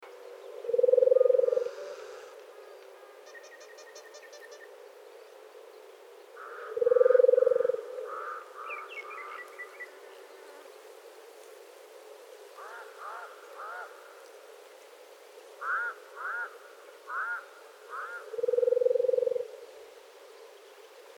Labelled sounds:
Madagascar Hoopoe (Upupa marginata)
- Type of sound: song
- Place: Isalo NP, Ihosy, Fianarantsoa Province, Madagascar
- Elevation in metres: 850
- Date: 2019-08-08